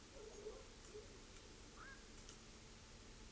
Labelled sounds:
Black-crowned Night Heron (Nycticorax nycticorax)
- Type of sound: nocturnal flight call
- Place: Guerfand, Saône-et-Loire, Bourgogne-Franche-Comté, France
- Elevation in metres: 200
- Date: 2021-10-27 01:19